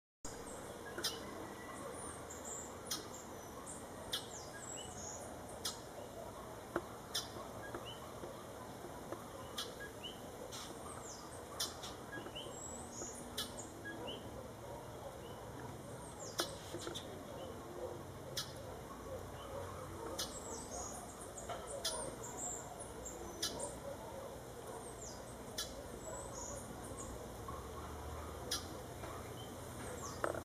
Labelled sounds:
Puerto Rican Oriole (Icterus portoricensis)
- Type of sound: call
- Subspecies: portoricensis
- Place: urb sabanera cidra puerto rico, Puerto Rico
- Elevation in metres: 700
- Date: 2010-03-18